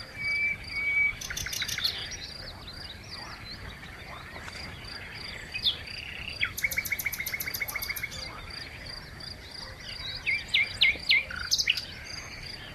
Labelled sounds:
Common Nightingale (Luscinia megarhynchos)
- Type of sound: song